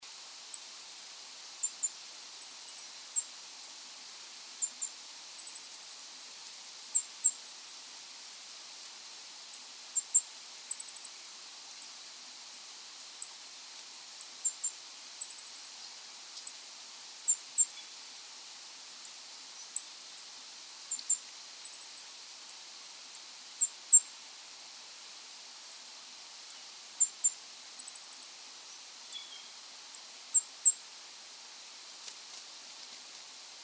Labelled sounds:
Sao Francisco Sparrow (Arremon franciscanus)
- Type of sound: song
- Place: 5km south of Palmeiras, BA, Brazil
- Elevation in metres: 800
- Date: 2007-09-19 08:55